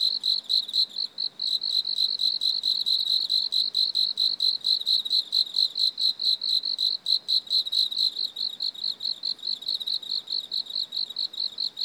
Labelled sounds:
Japanese burrowing cricket (Velarifictorus micado)
- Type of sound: calling song